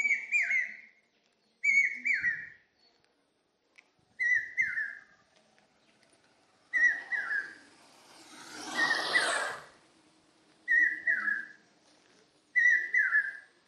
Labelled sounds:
Common Hawk-Cuckoo (Hierococcyx varius)